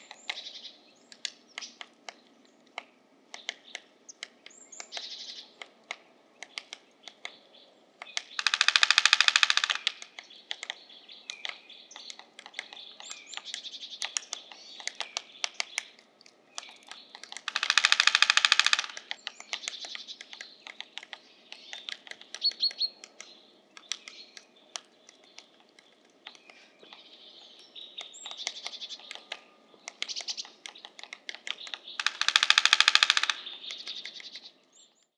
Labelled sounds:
Eurasian Three-toed Woodpecker (Picoides tridactylus)